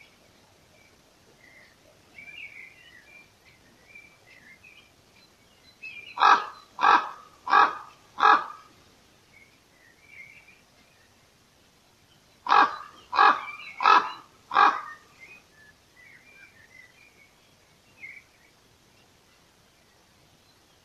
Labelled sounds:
Northern Raven (Corvus corax)
- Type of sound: call